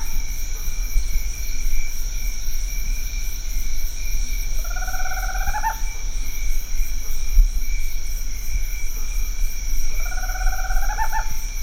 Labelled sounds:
Tropical Screech Owl (Megascops choliba)
- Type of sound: song